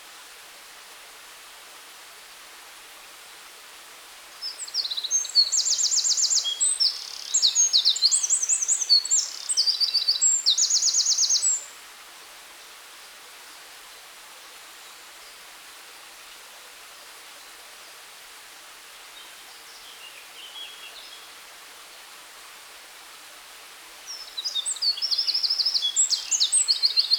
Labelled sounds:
Eurasian Wren (Troglodytes troglodytes)
- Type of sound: song